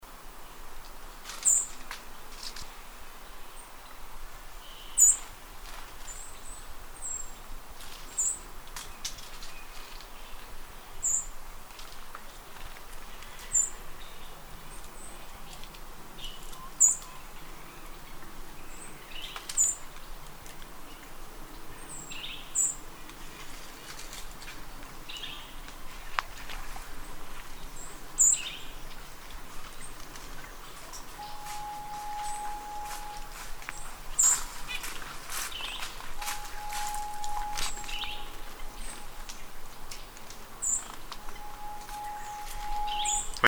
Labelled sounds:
White-throated Sparrow (Zonotrichia albicollis)
- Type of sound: flight call
- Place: Rocky Point Bird Observatory, Metchosin, Vancouver Island, BC, Canada
- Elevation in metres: 5
- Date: 2012-09-24 08:17